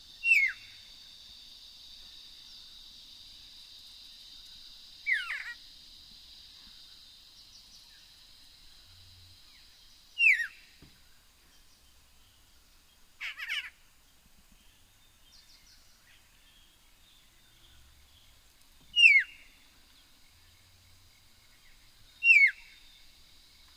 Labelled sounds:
Chestnut-winged Starling (Onychognathus fulgidus)
- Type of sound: call